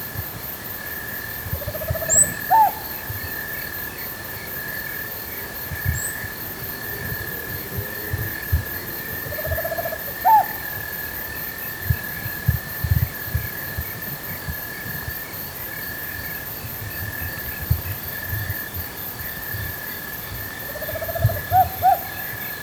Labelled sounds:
Tropical Screech Owl (Megascops choliba)
- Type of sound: song
- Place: Susa road, Onzaga, Santander, Colombia
- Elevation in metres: 2000
- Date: 2020-10-09 21:50